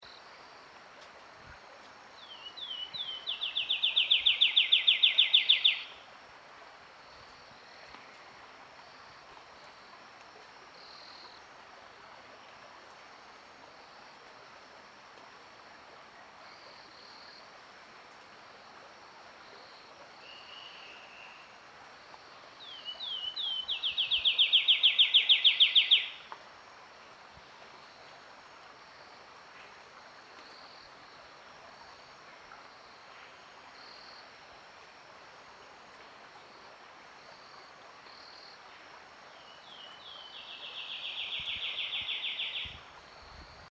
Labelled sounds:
Riverbank Warbler (Myiothlypis rivularis)
- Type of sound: song
- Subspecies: mesoleuca
- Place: Parauapebas, State of Pará, Brazil
- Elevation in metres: 200
- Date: 2019-09-24 06:30